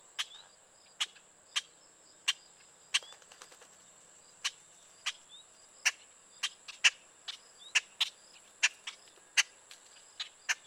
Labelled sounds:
Great-tailed Grackle (Quiscalus mexicanus)
- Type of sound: call
- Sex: female
- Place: Puerto Ceiba, Paraíso, Tabasco, Mexico
- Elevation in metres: 0
- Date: 2023-06-17 05:45
- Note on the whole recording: a group of 20+ females